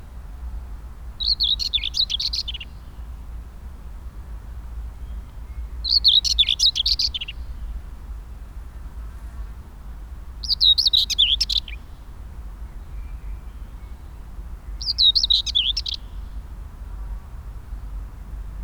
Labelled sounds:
Common Whitethroat (Curruca communis)
- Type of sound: song
- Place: Sutton Park, Birmingham, United Kingdom
- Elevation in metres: 140
- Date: 2018-05-21 11:58
- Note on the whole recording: Singing from low scrub in the Longmoor Valley on a hot day. The longer verse at 2:25 was given in flight as it moved to a different song post. No editing. Olympus LS12 and Sennheiser ME66